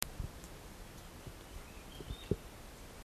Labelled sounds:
Russet-crowned Warbler (Myiothlypis coronata)
- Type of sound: call
- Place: La Lana, San Pedro de los Milagros, Antioquia, Colombia
- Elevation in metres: 2700